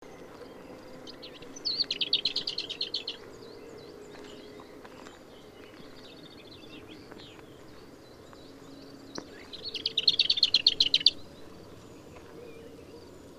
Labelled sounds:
Lesser Whitethroat (Sylvia curruca)
- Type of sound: call, song
- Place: Ramosch GR, Switzerland
- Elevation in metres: 1500
- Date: 2007-05-30